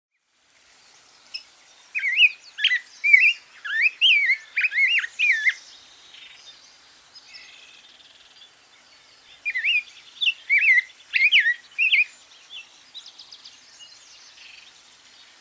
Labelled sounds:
Rose-breasted Grosbeak (Pheucticus ludovicianus)
- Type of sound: call, song
- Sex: male
- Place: Bird and Butterfly Garden, Tijuana River Valley Regional Park, San Diego Co, California, United States
- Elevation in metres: 10
- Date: 2020-05-22 08:01
- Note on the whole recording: rare, female present in area also